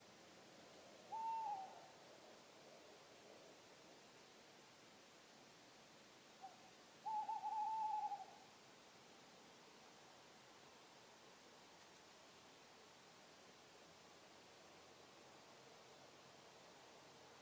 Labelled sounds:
Tawny Owl (Strix aluco)
- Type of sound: song
- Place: Ölme Broby, kristinehamn, Sweden
- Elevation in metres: 59
- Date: 2016-03-30 23:00